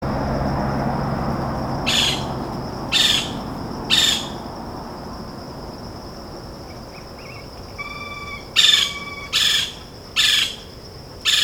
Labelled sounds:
Hoffmann's Woodpecker (Melanerpes hoffmannii)
- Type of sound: call
- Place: Chomes, Puntarenas, Costa Rica
- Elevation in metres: 0
- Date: 2017-01-24 10:00